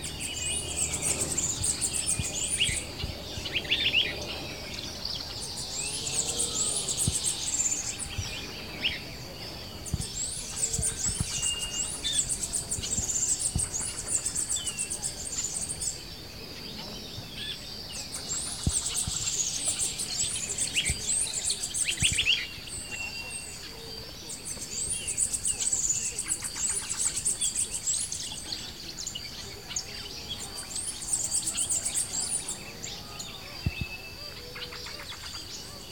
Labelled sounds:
Bananaquit (Coereba flaveola)
- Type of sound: song